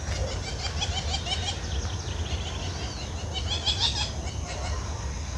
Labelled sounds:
Wattled Jacana (Jacana jacana)
- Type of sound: flight call
- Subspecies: jacana
- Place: Rio João Mendes, Niterói, Rio de Janeiro, Brazil
- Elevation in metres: 0
- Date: 2019-09-09 08:45